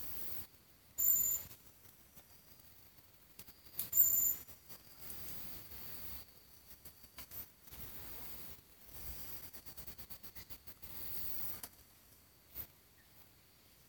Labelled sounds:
Sulawesi Dwarf Kingfisher (Ceyx fallax)
- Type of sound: call